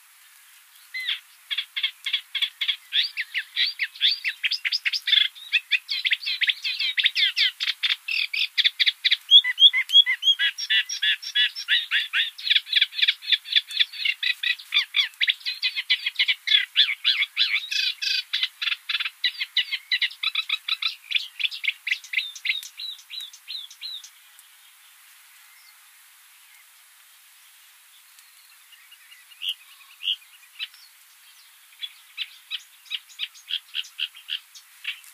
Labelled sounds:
Eurasian Reed Warbler (Acrocephalus scirpaceus)
- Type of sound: song